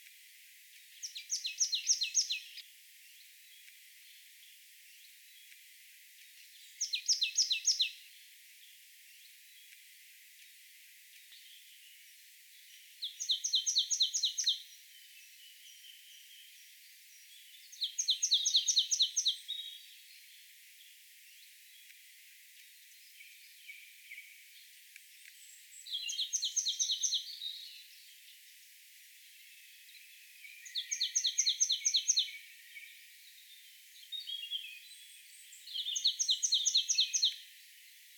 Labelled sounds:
Marsh Tit (Poecile palustris)
- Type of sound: song